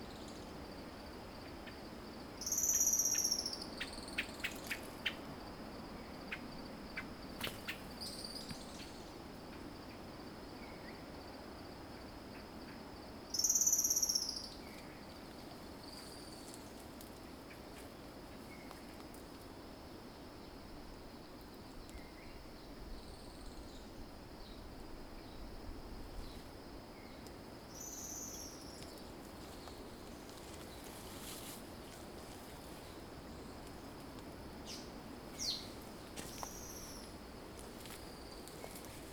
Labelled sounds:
Melanesian Thicketbird (Cincloramphus whitneyi)